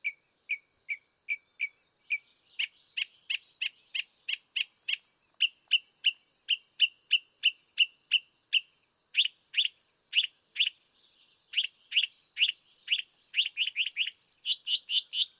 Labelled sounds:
Northern Mockingbird (Mimus polyglottos)